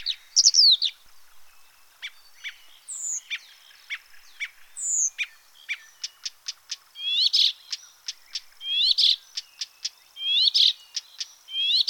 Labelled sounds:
Blyth's Reed Warbler (Acrocephalus dumetorum)